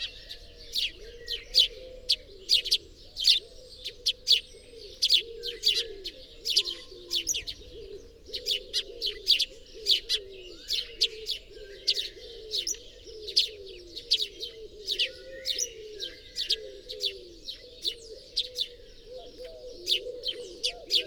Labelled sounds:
Eurasian Tree Sparrow (Passer montanus)
- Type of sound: call
- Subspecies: montanus
- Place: Ryedale District (near Helperthorpe), North Yorkshire, England, United Kingdom
- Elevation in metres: 80
- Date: 2018-04-22 04:04